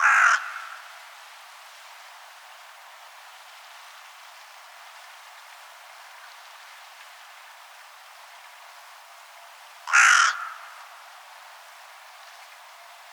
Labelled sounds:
Hooded Crow (Corvus cornix)
- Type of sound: call